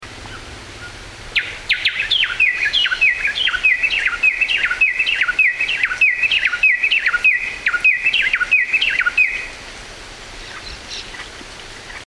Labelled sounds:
Buff-breasted Wren (Cantorchilus leucotis)
- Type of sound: song
- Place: Ixiamas, Iturralde, La Paz Department, Bolivia
- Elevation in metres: 160
- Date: 2019-08-21 08:46